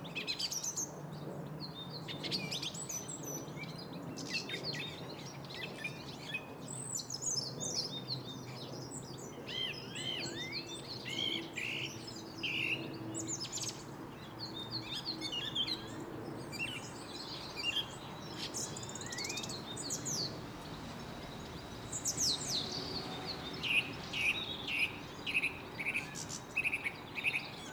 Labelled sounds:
Song Thrush (Turdus philomelos)